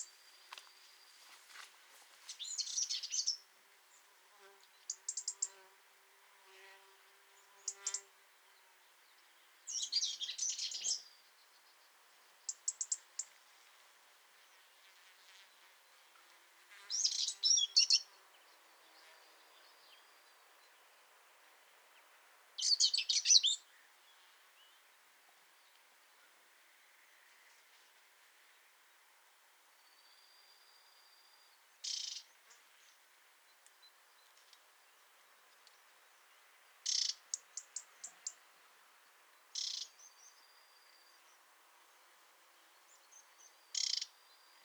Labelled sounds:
Moltoni's Warbler (Curruca subalpina)
- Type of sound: song